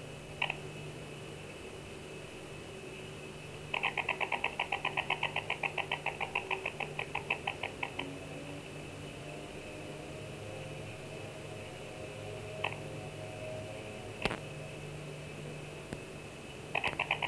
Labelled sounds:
Poecilimon martinae
- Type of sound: calling song